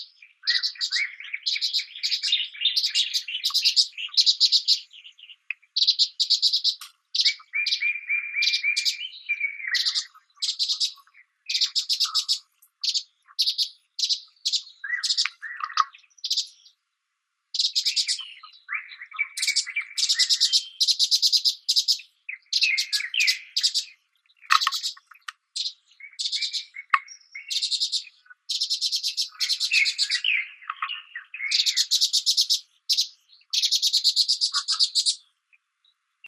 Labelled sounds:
Vinous-throated Parrotbill (Sinosuthora webbiana)
- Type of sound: alarm call